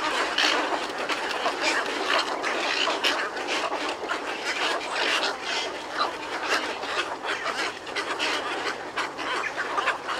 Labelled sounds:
Western Cattle Egret (Bubulcus ibis)